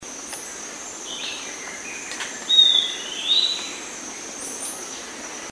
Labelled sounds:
Southern Antpipit (Corythopis delalandi)
- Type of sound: song
- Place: Estação Ecológica de Murici, Alagoas, Brazil
- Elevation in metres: 110
- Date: 1998-03-22 07:13